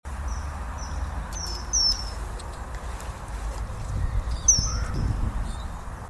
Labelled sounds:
Common Kingfisher (Alcedo atthis)
- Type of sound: flight call
- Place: Dommelplantsoen, Eindhoven, Noord-Brabant, Netherlands
- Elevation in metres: 20
- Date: 2020-03-14 10:38